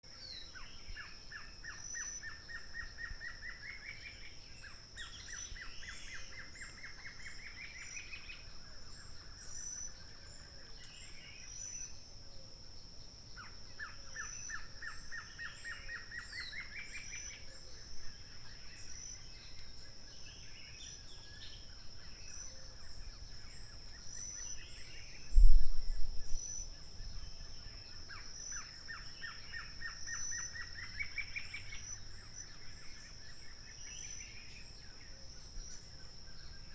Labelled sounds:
Black-crested Antshrike (Sakesphorus canadensis)
- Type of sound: song
- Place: La Candelaria, vereda El Guira (Tauramena, Casanare), Colombia
- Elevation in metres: 190
- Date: 2015-05-05 07:04